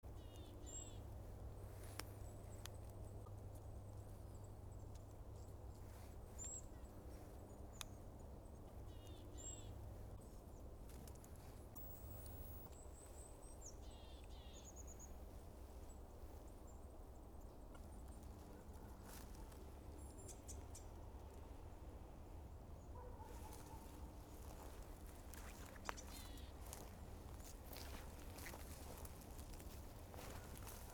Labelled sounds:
Willow Tit (Poecile montanus)
- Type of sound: call
- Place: Zvenigovsky District, Mari El Republic, Russian Federation
- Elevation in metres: 80
- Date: 2013-11-02 09:30